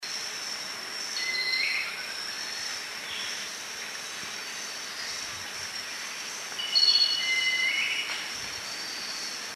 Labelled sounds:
Olivaceous Flatbill (Rhynchocyclus olivaceus)
- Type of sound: song
- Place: Estação Ecológica de Murici, Murici, Alagoas, Brazil
- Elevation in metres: 580
- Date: 2004-03-10 6:10
- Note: DCB 469-7A